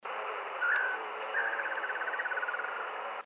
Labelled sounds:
Small-billed Tinamou (Crypturellus parvirostris)
- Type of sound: song
- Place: Três Rios, Rio de Janeiro, Brazil
- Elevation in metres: 320
- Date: 2011-01-07 17:50